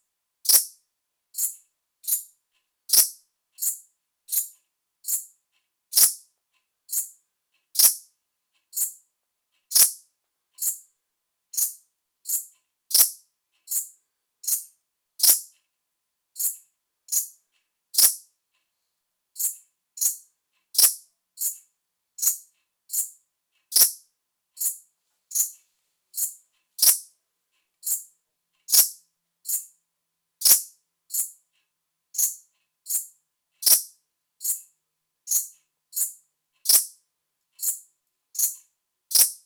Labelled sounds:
Psorodonotus specularis